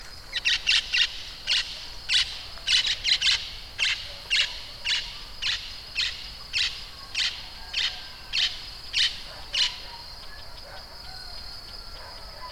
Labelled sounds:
Scaly-headed Parrot (Pionus maximiliani)
- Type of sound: ID certainty 100%. (Archiv. tape 323 side B track 20 seq. A)